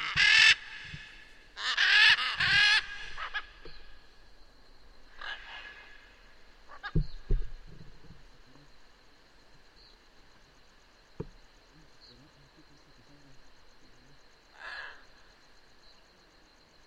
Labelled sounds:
Military Macaw (Ara militaris)
- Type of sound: flight call